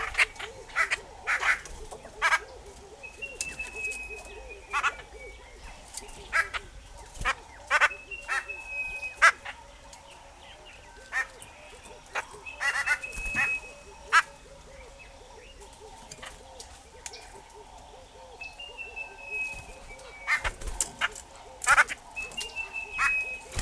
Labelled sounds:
Terrestrial Brownbul (Phyllastrephus terrestris)
- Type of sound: call
- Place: Kafue National Park, Zambia
- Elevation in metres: 1100
- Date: 2023-08-25 07:30